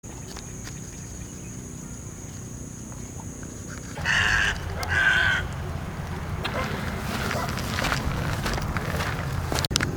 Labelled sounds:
Little Egret (Egretta garzetta)
- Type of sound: call
- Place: Ninh Phước, Ninh Thuận, Vietnam
- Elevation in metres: 30
- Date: 2016-01-09 09:30